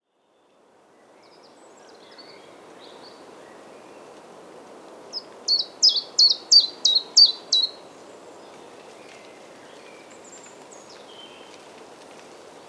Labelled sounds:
Common Chiffchaff (Phylloscopus collybita)
- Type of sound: song
- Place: Gmina Wyry (near Wyry), Powiat mikołowski, Śląskie, Poland
- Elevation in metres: 260
- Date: 2021-04-22 17:50
- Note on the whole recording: Coniferous forest, ME 66, Tascam DR-100 MK III